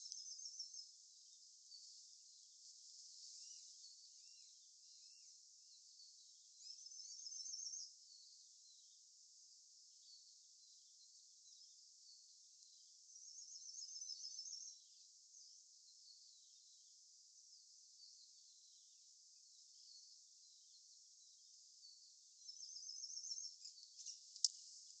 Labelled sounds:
Pale-legged Leaf Warbler (Phylloscopus tenellipes)
- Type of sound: song
- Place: Wusatou, Kinmen, Taiwan
- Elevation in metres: 10
- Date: 2019-04-04 10:30